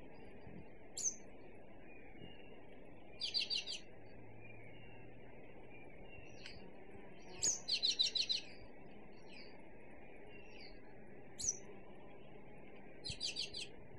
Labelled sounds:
Tawny-capped Euphonia (Euphonia anneae)